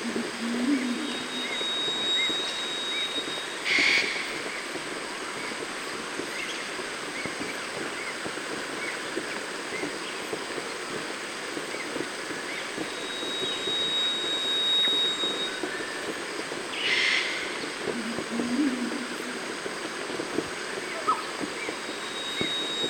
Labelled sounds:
Glossy-mantled Manucode (Manucodia ater)
- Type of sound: song